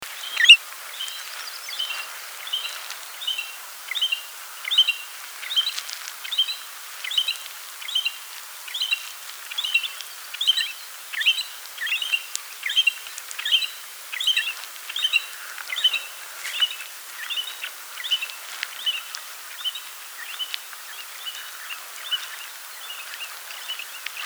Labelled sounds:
American Golden Plover (Pluvialis dominica)
- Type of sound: "slow-flap" flight display
- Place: Gaswell Road, Barrow, North Slope Borough, Alaska, United States
- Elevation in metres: 0
- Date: 2015-06-12 11:29